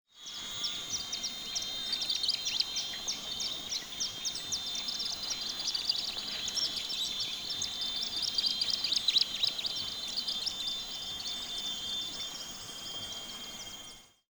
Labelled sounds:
Chapman's Swift (Chaetura chapmani)
- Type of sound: call
- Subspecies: viridipennis
- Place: Cristalino Jungle Lodge, MT, Brazil
- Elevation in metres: 200
- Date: 2011-08-10 6:40